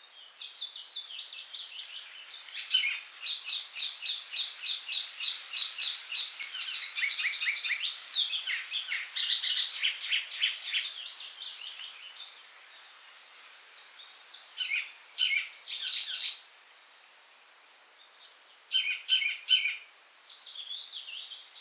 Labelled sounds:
Icterine Warbler (Hippolais icterina)